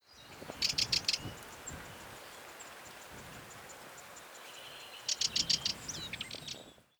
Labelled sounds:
Sardinian Warbler (Curruca melanocephala)
- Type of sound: call
- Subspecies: melanocephala
- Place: Ain Soltane, Ghardimaou, Gouvernorat de Jendouba, Tunisia
- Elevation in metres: 1100
- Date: 2015-05-15 11:00